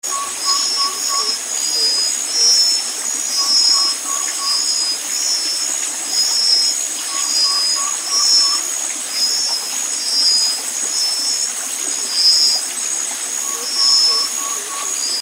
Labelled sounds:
White-spotted Flufftail (Sarothrura pulchra)
- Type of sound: song
- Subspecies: pulchra
- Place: Atewa Farmbush, Sagyimase, Ghana
- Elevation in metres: 300
- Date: 2010-03-05
- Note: from an overgown creek